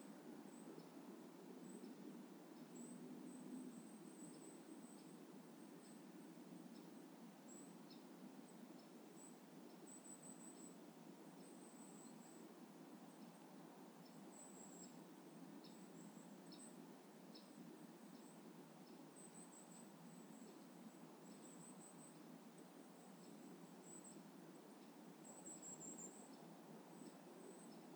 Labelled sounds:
Goldcrest (Regulus regulus)
- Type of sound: call